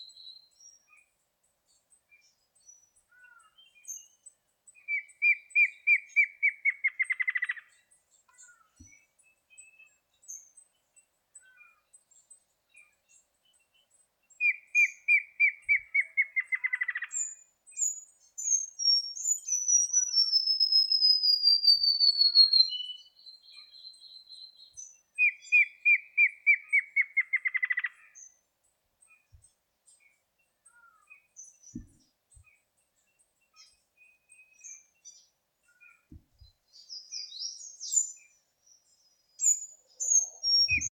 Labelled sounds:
Plain Antvireo (Dysithamnus mentalis)
- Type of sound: song